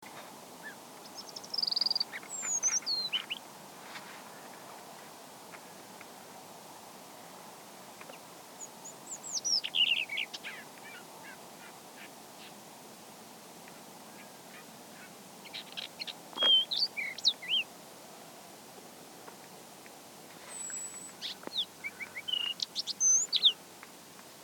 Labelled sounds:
Sabota Lark (Calendulauda sabota)
- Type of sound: song
- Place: Benfontijn Gamereserve, Lejweleputswa, Free State, South Africa
- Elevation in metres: 1200
- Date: 2013-01-10